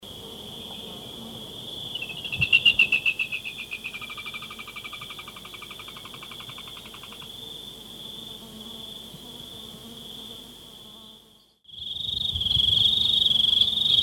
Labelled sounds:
Russet-crowned Crake (Rufirallus viridis)
- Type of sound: song
- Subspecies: brunnescens
- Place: Zamora-Chinchipe: between Chito turnoff and Balsas, Ecuador
- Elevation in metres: 1300
- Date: 2003-06-24 14:00